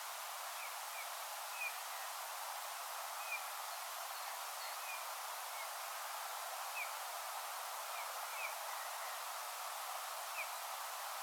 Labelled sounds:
Eurasian Bullfinch (Pyrrhula pyrrhula)
- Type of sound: call